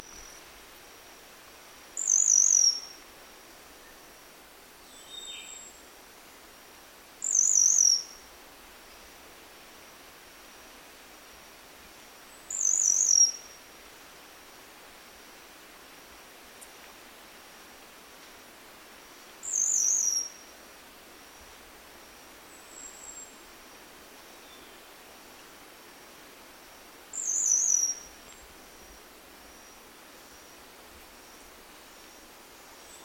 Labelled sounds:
Sulawesi Bush Warbler (Locustella castanea)
- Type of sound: song
- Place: Lore Lindu National Park, Sulawesi, Indonesia
- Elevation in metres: 1900
- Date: 2013-09-28 10:30